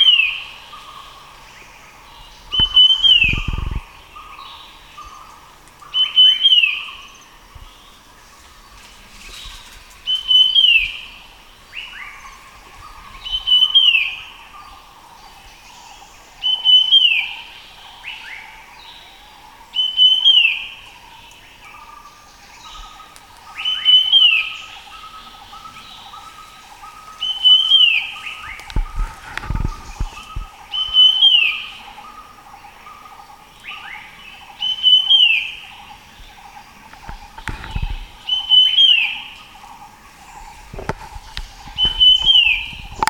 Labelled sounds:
Puff-throated Babbler (Pellorneum ruficeps)
- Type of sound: song